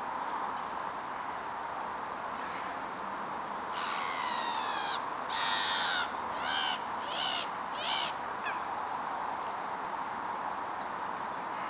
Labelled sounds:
Black-headed Gull (Chroicocephalus ridibundus)